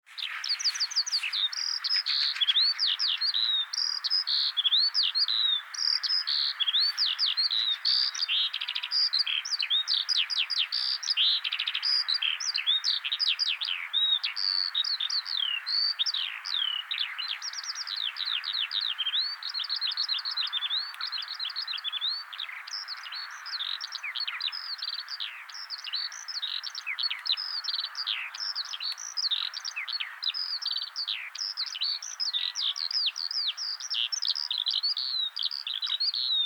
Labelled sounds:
Eurasian Skylark (Alauda arvensis)
- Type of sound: song
- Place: Gmina Bieżuń (near Sadłowo), Żuromin County, Masovian Voivodeship, Poland
- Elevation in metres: 110
- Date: 2014-04-17 08:30